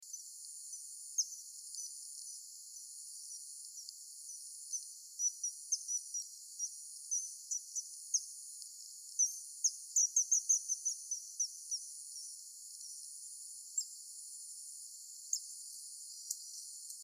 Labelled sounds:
Common Kingfisher (Alcedo atthis)
- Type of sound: call
- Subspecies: taprobana
- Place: Navelim Wetlands, North Goa, Goa, India
- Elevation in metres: 10
- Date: 2014-06-15 11:30
- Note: Was the recording modified significantly? Yes, recording filtered to remove vehicular sound. Habitat: Pond lined with natural vegetation. Behavior: Two individuals calling to each other